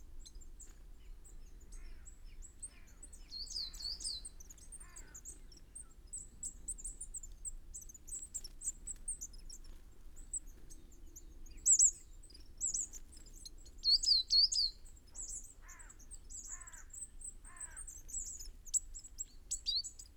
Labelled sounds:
Coal Tit (Periparus ater)
- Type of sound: call, song
- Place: Ryedale District (near West Lutton), North Yorkshire, England, United Kingdom
- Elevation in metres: 100
- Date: 2013-10-05 07:29
- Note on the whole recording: Coal tit song and calls ... not filtered ... parabolic